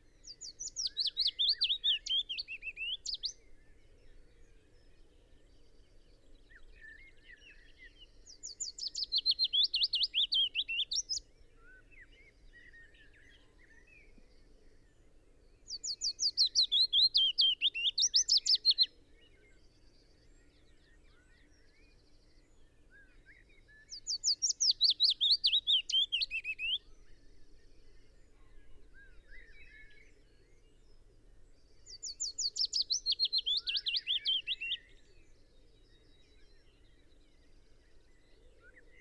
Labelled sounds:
Willow Warbler (Phylloscopus trochilus)
- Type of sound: song